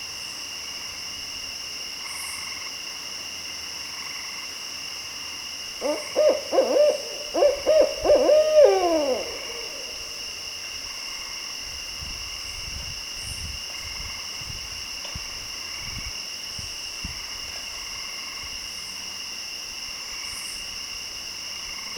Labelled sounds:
Barred Owl (Strix varia)
- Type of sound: call